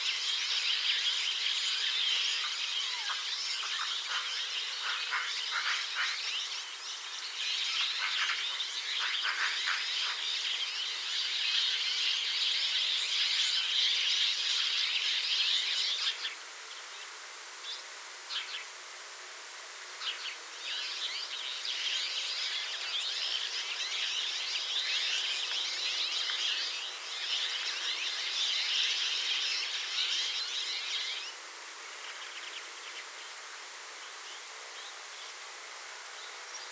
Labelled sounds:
Twite (Linaria flavirostris)